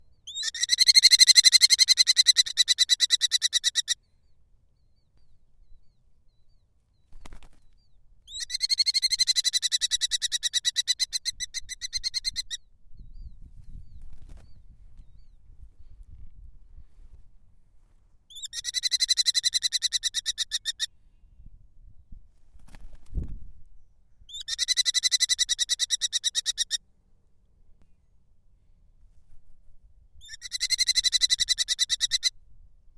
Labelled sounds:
Merlin (Falco columbarius)
- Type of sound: call
- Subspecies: columbarius
- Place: Ciénegas del Lerma, México, Mexico
- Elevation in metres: 2600
- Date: 2014-04-19 09:00
- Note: Late passage immature male. Used for falconery. Calls when we remove its food